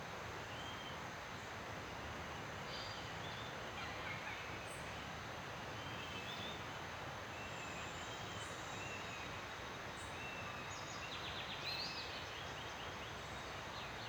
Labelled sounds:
Eastern Wood Pewee (Contopus virens)
- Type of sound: song, subsong
- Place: Parque de Multicentro, Cali, Valle del Cauca, Colombia
- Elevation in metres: 1000
- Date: 2020-04-03 07:30